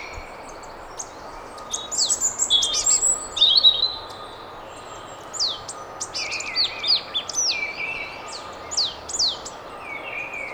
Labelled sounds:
Marsh Tit (Poecile palustris)
- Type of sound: call